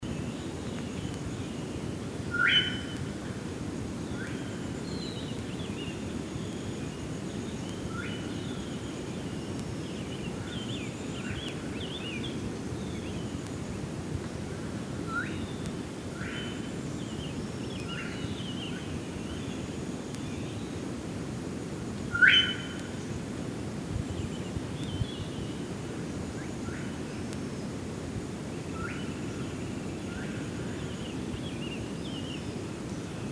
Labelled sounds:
Pale-browed Tinamou (Crypturellus transfasciatus)
- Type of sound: song
- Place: Loja: Tambo Negro 10 km E Macará, Ecuador
- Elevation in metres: 650
- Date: 1991-03-10 17:30